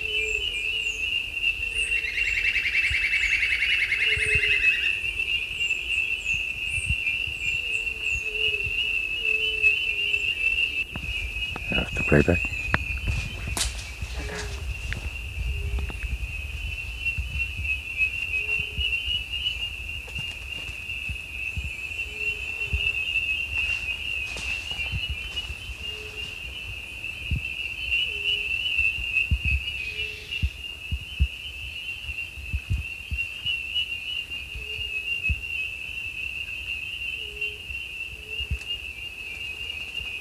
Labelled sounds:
Black-banded Woodcreeper (Dendrocolaptes picumnus)
- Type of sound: song